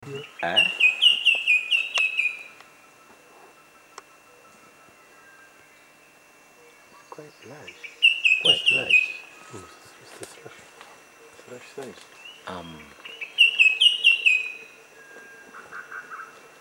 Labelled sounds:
Puvel's Illadopsis (Illadopsis puveli)
- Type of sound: song
- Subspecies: strenuipes
- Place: Buruuli, Masindi, Western Region, Uganda
- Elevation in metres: 950
- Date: 2002-08-09 08:30
- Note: Singing from a low branch almost at ground level